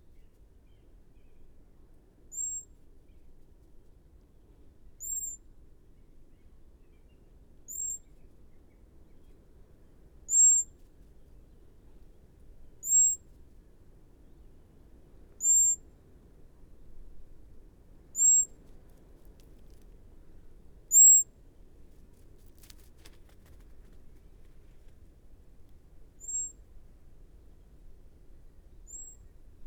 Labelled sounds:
Common Blackbird (Turdus merula)
- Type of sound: call